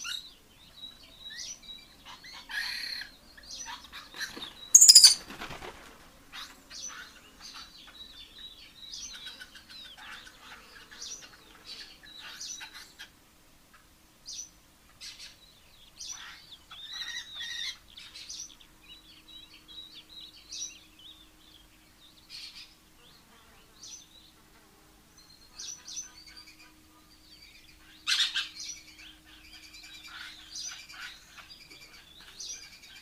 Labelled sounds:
Lesser Kestrel (Falco naumanni)